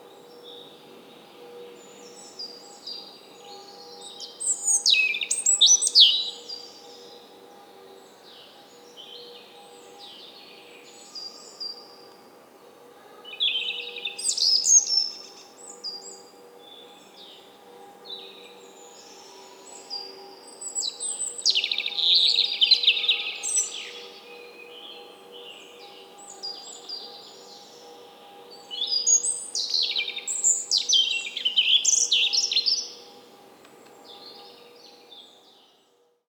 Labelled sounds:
European Robin (Erithacus rubecula)
- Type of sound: song